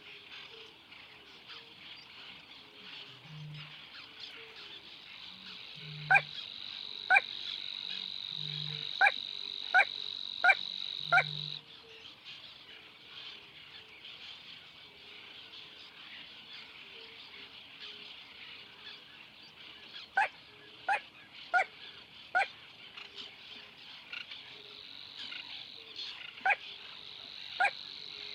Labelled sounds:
Little Crake (Zapornia parva)
- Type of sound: call